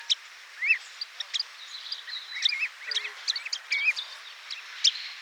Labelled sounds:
Sanderling (Calidris alba)
- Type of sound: flight call
- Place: Lège-Cap-Ferret, Gironde, Nouvelle-Aquitaine, France
- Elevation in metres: 10
- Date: 2019-10-23 09:00